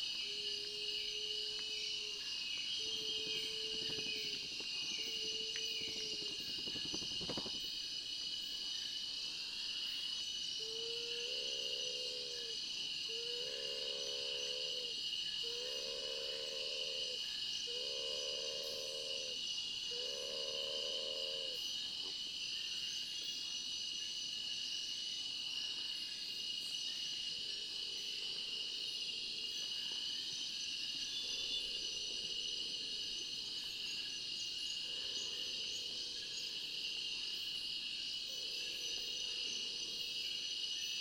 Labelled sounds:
Marbled Frogmouth (Podargus ocellatus)